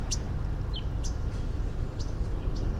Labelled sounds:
Audubon's Warbler (Setophaga auduboni)
- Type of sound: call
- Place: Instituto de Biologia, estacionamiento UNAm Mexico DF, Mexico
- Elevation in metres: 2300
- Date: 2015-11-06 10:00